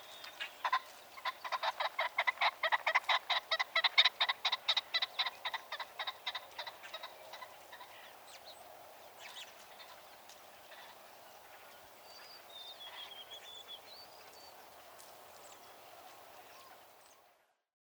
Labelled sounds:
Common Pheasant (Phasianus colchicus)